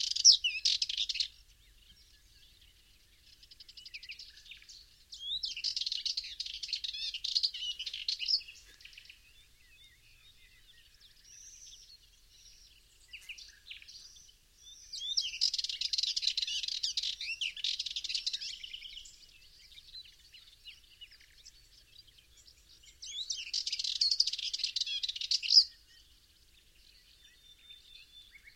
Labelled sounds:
Sardinian Warbler (Curruca melanocephala)
- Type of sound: song